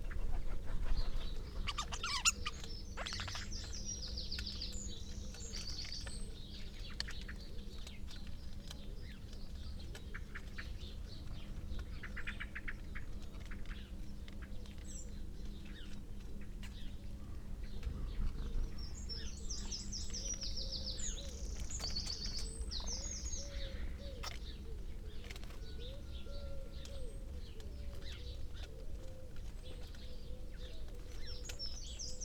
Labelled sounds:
Common Starling (Sturnus vulgaris)